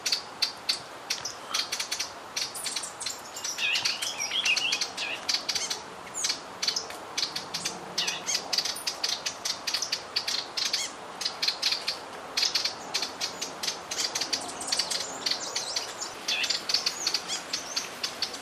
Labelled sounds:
Moustached Wren (Pheugopedius genibarbis)
- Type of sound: alarm call
- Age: adult
- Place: Parque Estadual Altamiro de Moura Pacheco, Goianápolis, Goiás, Brazil
- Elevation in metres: 800
- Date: 2022-08-19 8:44